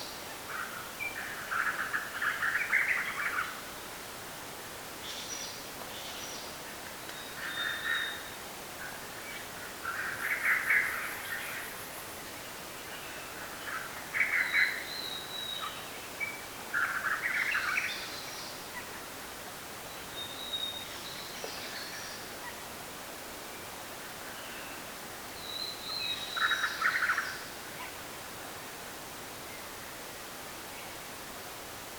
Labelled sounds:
Little Greenbul (Eurillas virens)
- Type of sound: song